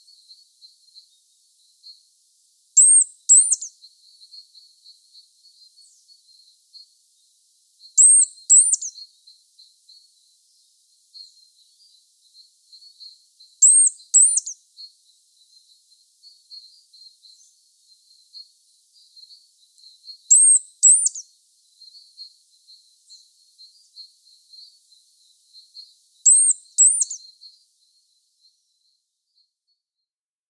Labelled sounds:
Tawny-rumped Tyrannulet (Phyllomyias uropygialis)
- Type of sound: song